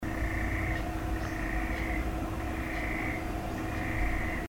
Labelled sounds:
Stiles's Tapaculo (Scytalopus stilesi)
- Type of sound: call
- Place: La Pastora (SFF Otun/Quimbaya), corregimiento La Florida, Pereira, Risaralda, Colombia
- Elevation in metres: 1900
- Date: 2008-09-15 08:00